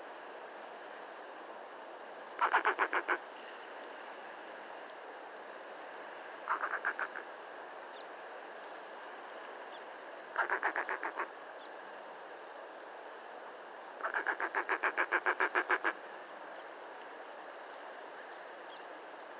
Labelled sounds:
Roseate Spoonbill (Platalea ajaja)
- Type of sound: call